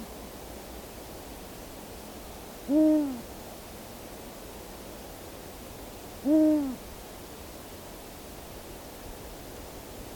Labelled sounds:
Long-eared Owl (Asio otus)
- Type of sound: song